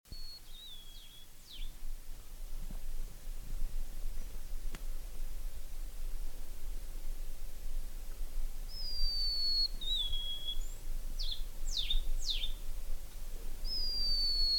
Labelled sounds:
Buff-breasted Mountain Tanager (Dubusia taeniata)
- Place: Embalse del Sisga, vereda Arizona, Bosque alto andino, Colombia
- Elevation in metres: 2400
- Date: 1999-02-18